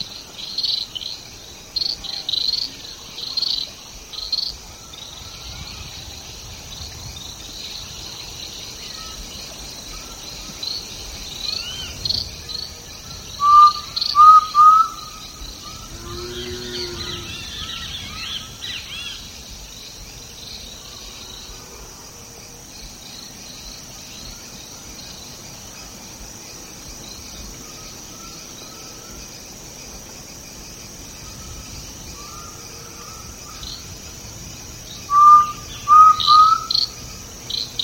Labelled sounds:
Undulated Tinamou (Crypturellus undulatus)
- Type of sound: Song